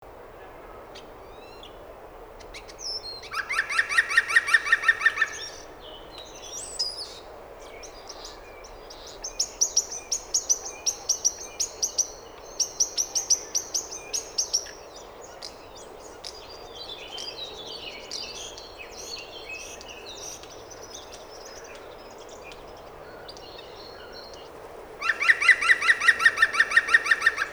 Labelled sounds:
European Green Woodpecker (Picus viridis)
- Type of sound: song
- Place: Paris, Paris, Île-de-France, France
- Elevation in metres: 90
- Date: 2011-04-09 10:30